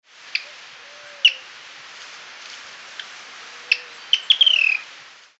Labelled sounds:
Pearly-vented Tody-Tyrant (Hemitriccus margaritaceiventer)
- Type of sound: call
- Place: Laguna Ibera, Corrientes, Argentina
- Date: 1999-09-24